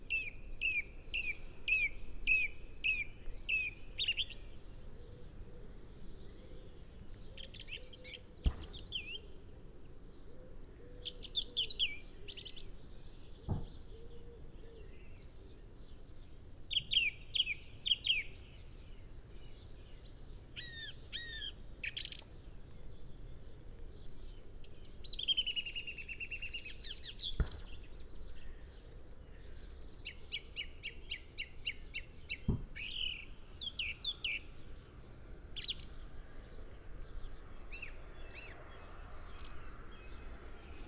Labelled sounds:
Song Thrush (Turdus philomelos)
- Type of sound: song
- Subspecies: clarkei
- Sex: male
- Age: adult
- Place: Ryedale District (near Helperthorpe), North Yorkshire, England, United Kingdom
- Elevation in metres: 70
- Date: 2020-03-14 05:41
- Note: Song thrush song ... parabolic dpa 4060s to MixPre3 ... not filtered ... background noise